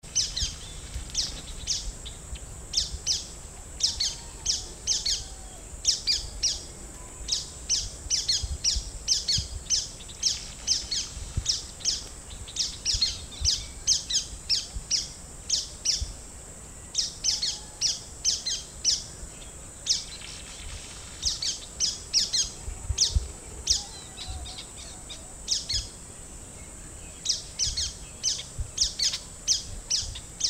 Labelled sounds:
Bubbling Cisticola (Cisticola bulliens)
- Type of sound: call
- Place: Santa Ambuleia, Angola
- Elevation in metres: 130
- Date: 2019-11-06 11:00